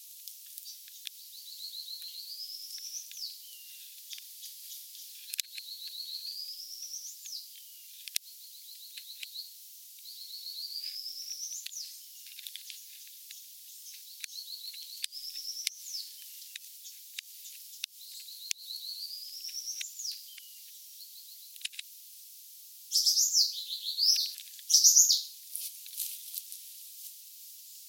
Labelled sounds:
Black-breasted Boatbill (Machaerirhynchus nigripectus)
- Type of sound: song
- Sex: male
- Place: Enga Province; Kumul Lodge, Papua New Guinea
- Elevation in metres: 2800
- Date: 2019-09-09 16:30
- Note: Natural calls from single individual